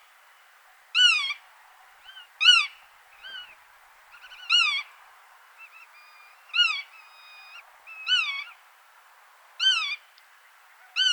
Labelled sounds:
Black-tailed Godwit (Limosa limosa)